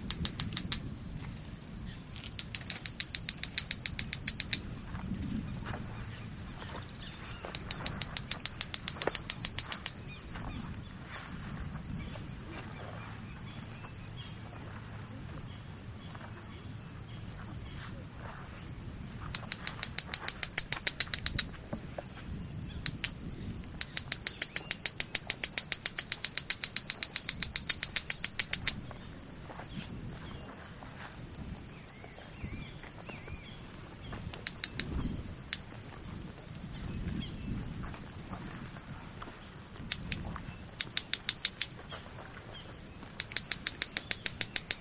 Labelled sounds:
Wren-like Rushbird (Phleocryptes melanops)
- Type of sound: beak sound